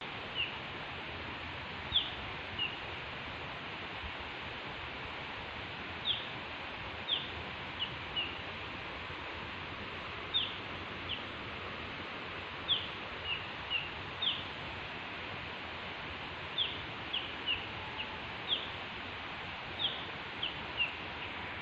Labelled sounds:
Scarlet-chested Sunbird (Chalcomitra senegalensis)
- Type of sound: call
- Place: Rongai, Rombo, Kilimanjaro Region, Tanzania
- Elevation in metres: 2000
- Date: 2021-03-07 11:29
- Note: heard on top of a tree